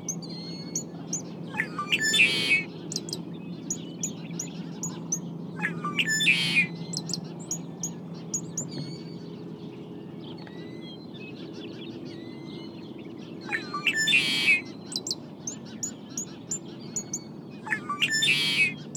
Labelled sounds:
Red-winged Blackbird (Agelaius phoeniceus)